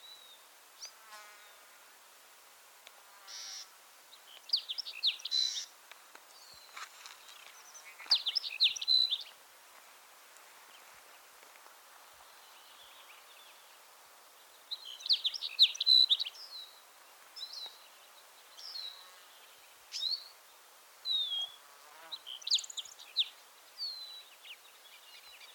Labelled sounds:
Bell's Sparrow (Artemisiospiza belli)
- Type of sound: song